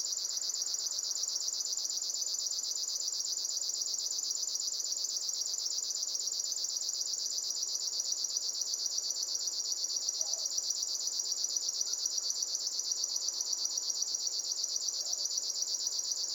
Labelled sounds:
River Warbler (Locustella fluviatilis)
- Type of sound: song